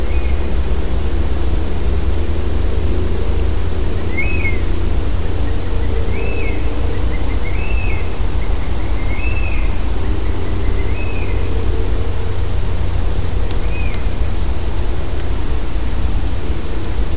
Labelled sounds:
Black Hawk-Eagle (Spizaetus tyrannus)
- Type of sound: call, song
- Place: Salto del Guairá, Canindeyú, Paraguay
- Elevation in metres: 300
- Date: 2019-06-07 12:00